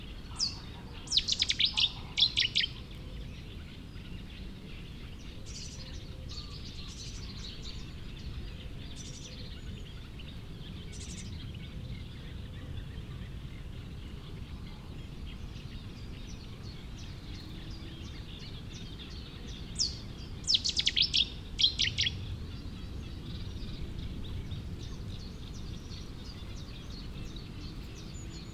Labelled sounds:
Cetti's Warbler (Cettia cetti)
- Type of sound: song
- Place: Mendip District, (near Westhay), Somerset, England, United Kingdom
- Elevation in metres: 0
- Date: 2019-04-28 06:56